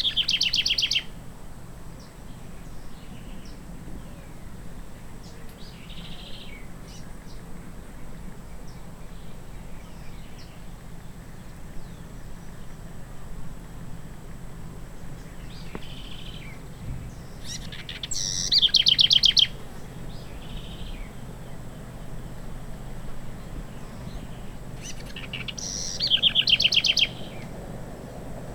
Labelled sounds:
House Wren (Troglodytes aedon)
- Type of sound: song